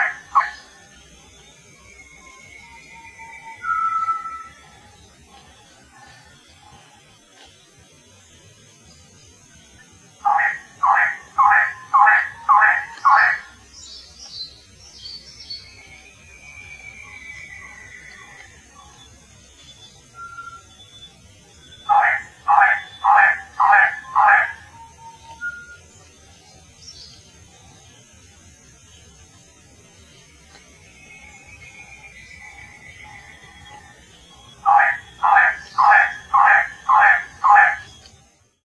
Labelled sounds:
Elegant Trogon (Trogon elegans)
- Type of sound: song